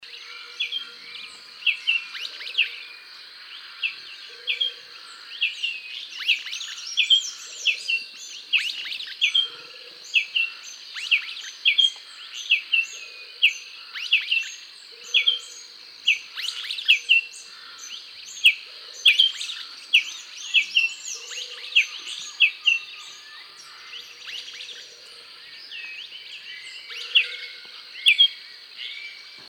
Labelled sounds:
Ruby-crowned Tanager (Tachyphonus coronatus)
- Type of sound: song
- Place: Parque do Zizo, Sao Paulo state, Brazil
- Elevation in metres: 700
- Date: 2006-11-06 05:21
- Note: By pousada - edge of humid forest